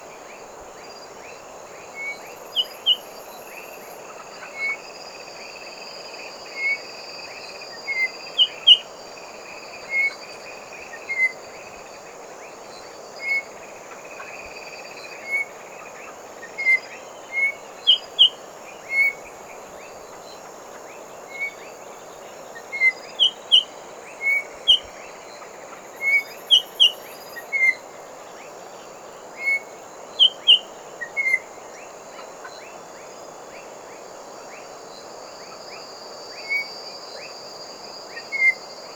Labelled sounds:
Yellow Oriole (Icterus nigrogularis)
- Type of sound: song
- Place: Bosque El Algarrobo, Vereda San Pedro, Tamara, Casanare, Colombia
- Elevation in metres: 560
- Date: 2015-03-23 18:00
- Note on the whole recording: Un individuo perchado en guadual. ID accurancy: 100%. Habitat: Borde de bosque de vega. Distance to mic: 10 m. Tascam DR-100MKII, Sennheiser ME66. Reference: 150321_2172